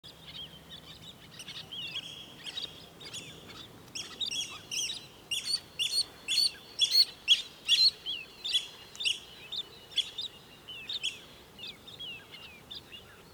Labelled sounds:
Little Tern (Sternula albifrons)
- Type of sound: flight call
- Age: juvenile
- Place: Poretskoe, Poretskiy Rayon, Chuvashia Republic, Russian Federation
- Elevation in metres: 70
- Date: 2023-07-09 09:00